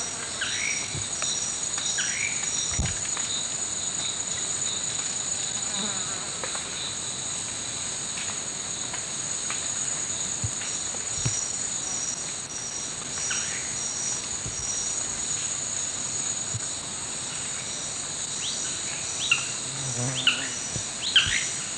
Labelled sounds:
Blue-crowned Manakin (Lepidothrix coronata)
- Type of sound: call